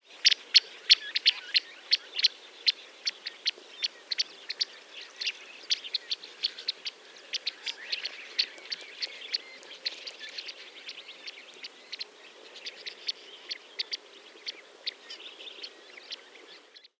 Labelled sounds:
Red-capped Plover (Charadrius ruficapillus)
- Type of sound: call
- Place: Peery Lake, Paroo Darling NP, New South Wales, Australia
- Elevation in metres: 80
- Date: 2020-08-28 08:00